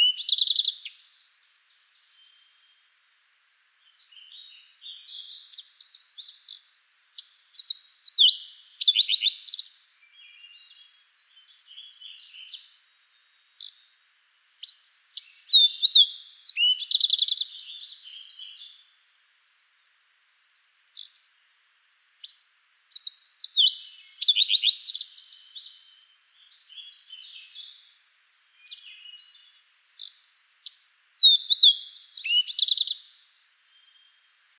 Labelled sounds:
Sooty Fox Sparrow (Passerella unalaschcensis)
- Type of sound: song